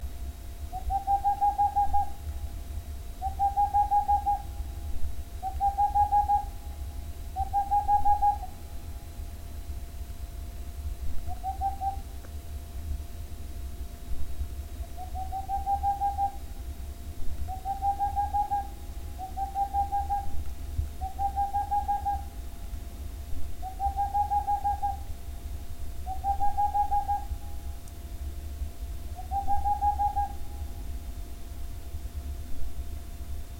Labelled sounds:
Boreal Owl (Aegolius funereus)
- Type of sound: subsong
- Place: Hansmyra, Norway
- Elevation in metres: 50
- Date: 2010-03-01 23:00
- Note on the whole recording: Probably mating